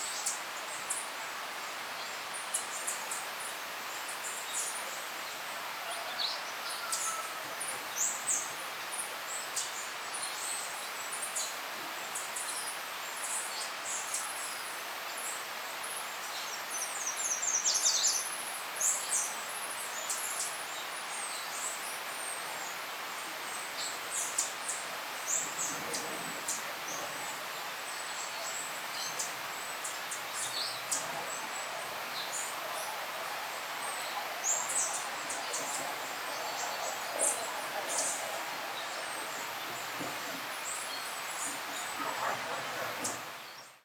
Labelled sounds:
Ashy-throated Bush Tanager (Chlorospingus canigularis)
- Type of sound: call